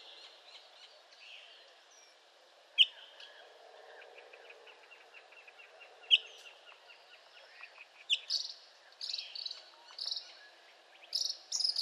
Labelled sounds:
Streak-backed Oriole (Icterus pustulatus)
- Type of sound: call